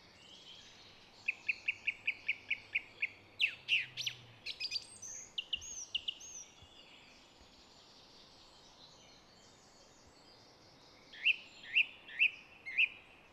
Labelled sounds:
Song Thrush (Turdus philomelos)
- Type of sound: song